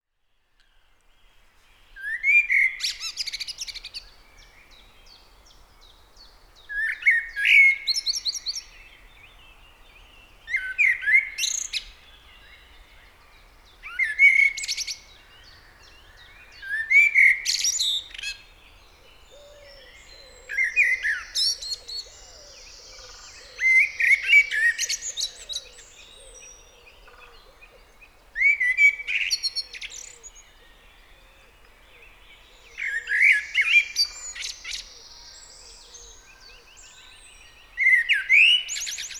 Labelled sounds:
Common Blackbird (Turdus merula)
- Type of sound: song
- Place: Northaw, Herts, United Kingdom
- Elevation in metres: 120
- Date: 2023-05-19 06:24